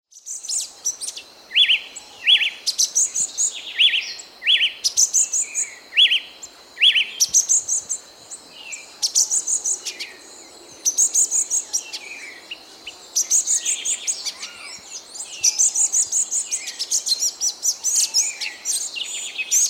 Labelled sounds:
Ochre-breasted Tanager (Chlorothraupis stolzmanni)
- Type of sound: dawn song
- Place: Reserva Los Cedros, Imbabura, Ecuador
- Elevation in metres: 1400
- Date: 2008-06-18 6:50